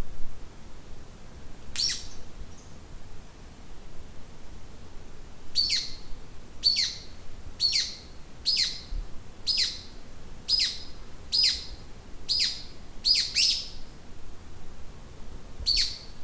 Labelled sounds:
Golden-crowned Flycatcher (Myiodynastes chrysocephalus)
- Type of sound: call